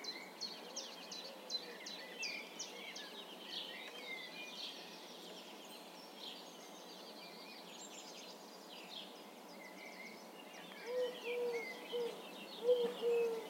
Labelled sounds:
Eurasian Collared Dove (Streptopelia decaocto)